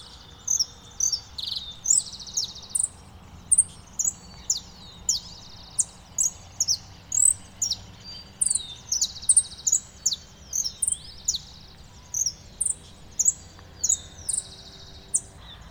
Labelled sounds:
Saffron Finch (Sicalis flaveola)
- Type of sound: Song